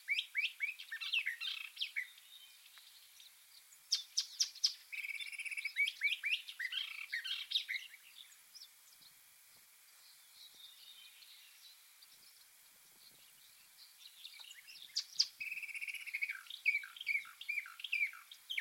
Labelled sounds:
Eastern Orphean Warbler (Curruca crassirostris)
- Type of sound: song